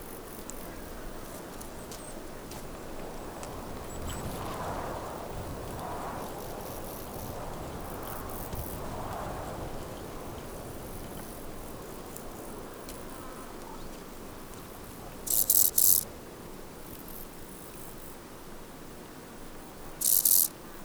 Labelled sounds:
Nymph-like Grasshopper (Chorthippus pulloides)
- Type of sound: calling song